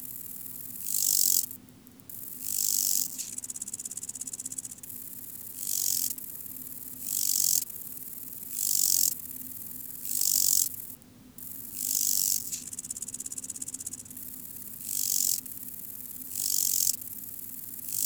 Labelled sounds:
Lesser Marsh Grasshopper (Chorthippus albomarginatus)
- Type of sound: courtship song